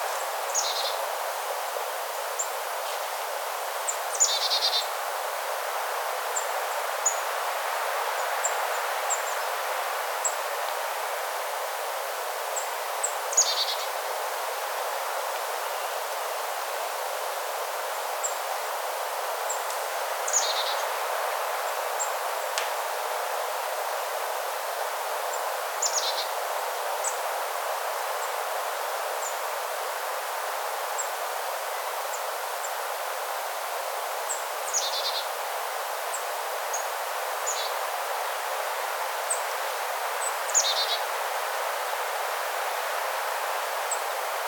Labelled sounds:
Carolina Chickadee (Poecile carolinensis)
- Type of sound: call
- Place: Matawan, Middlesex County, New Jersey, United States
- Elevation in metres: 10
- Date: 2020-03-13 14:00
- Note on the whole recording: Pine Forest